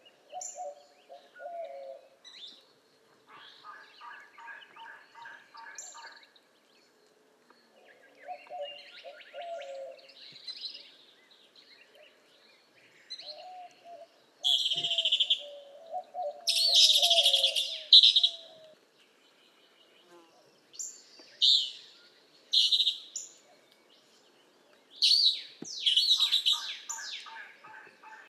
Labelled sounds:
Thick-billed Kingbird (Tyrannus crassirostris)
- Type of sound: call